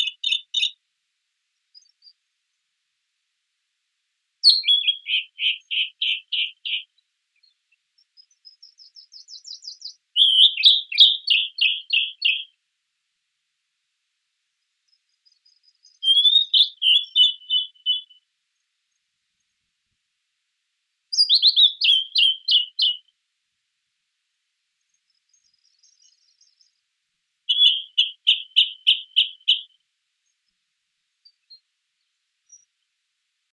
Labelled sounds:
Zappey's Flycatcher (Cyanoptila cumatilis)
- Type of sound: song